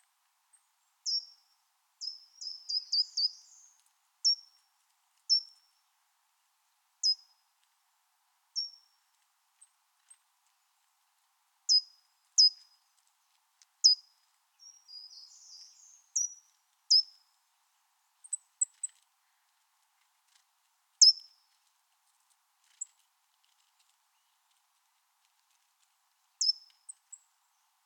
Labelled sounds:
Short-toed Treecreeper (Certhia brachydactyla)